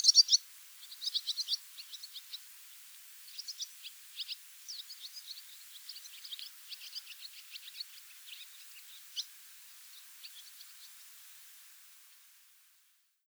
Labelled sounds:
Barn Swallow (Hirundo rustica)